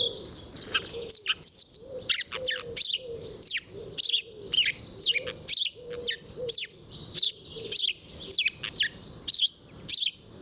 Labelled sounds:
House Sparrow (Passer domesticus)